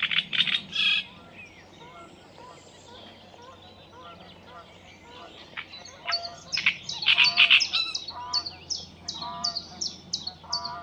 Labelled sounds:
Great Reed Warbler (Acrocephalus arundinaceus)
- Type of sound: song